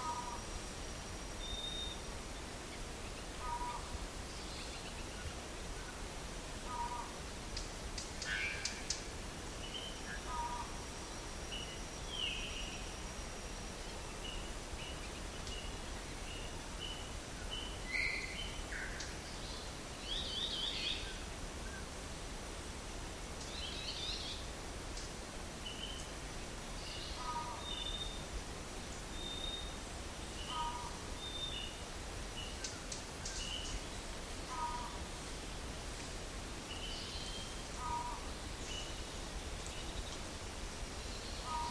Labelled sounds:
Broad-billed Motmot (Electron platyrhynchum)
- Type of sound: song